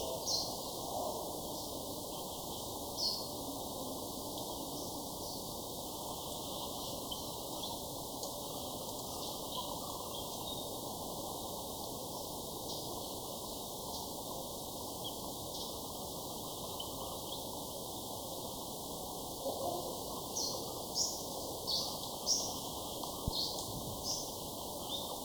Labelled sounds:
White-tailed Crested Flycatcher (Elminia albonotata)
- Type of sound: call